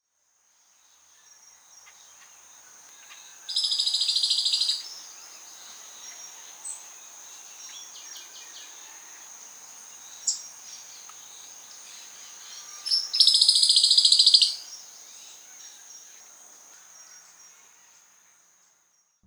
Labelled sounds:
Great-tailed Grackle (Quiscalus mexicanus)
- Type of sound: call
- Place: Naturalmente B&B, Las Lajas, Panama
- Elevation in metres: 80
- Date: 2023-12-06 06:51